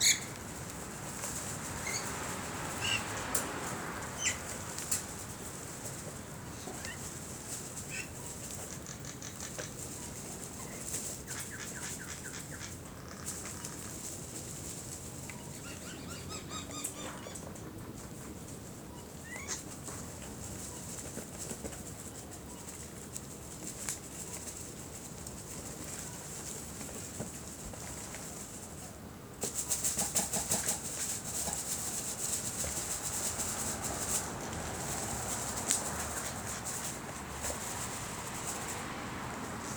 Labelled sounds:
Australian White Ibis (Threskiornis molucca)
- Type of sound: call